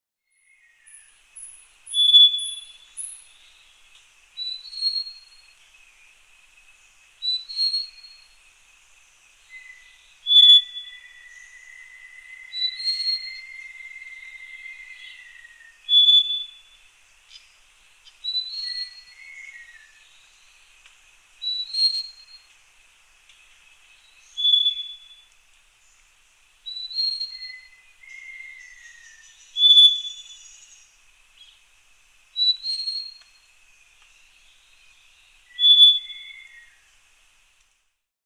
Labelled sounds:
Slaty-backed Nightingale-Thrush (Catharus fuscater)
- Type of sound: song
- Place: Yacambu NP, Lara, Venezuela
- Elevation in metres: 1300
- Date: 1997-12-21 07:00
- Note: ID certainty 100%. (Archiv. tape 63 side A track 5 seq. C)